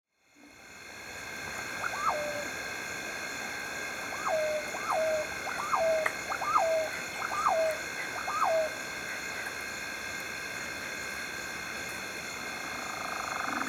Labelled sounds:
Square-tailed Nightjar (Caprimulgus fossii)
- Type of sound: call, song
- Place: Kafue National Park, Zambia
- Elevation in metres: 1100
- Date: 2023-08-21 21:30